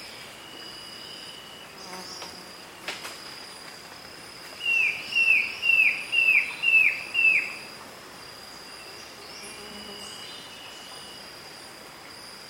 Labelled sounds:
Blue-lored Antbird (Percnostola immaculata)
- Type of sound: song